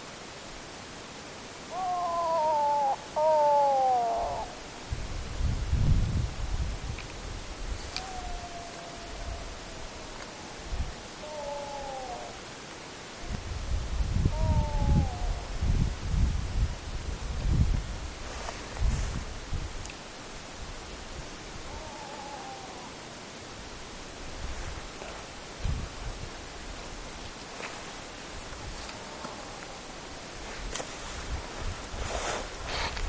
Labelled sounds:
Zino's Petrel (Pterodroma madeira)
- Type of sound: song